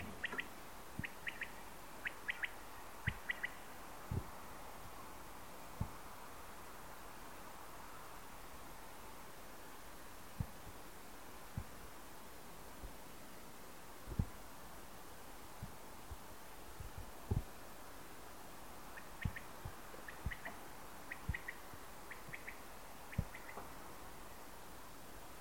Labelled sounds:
Common Quail (Coturnix coturnix)
- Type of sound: song
- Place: Karlstad, Värmlands län, Sweden
- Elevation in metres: 110
- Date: 2019-06-01 00:30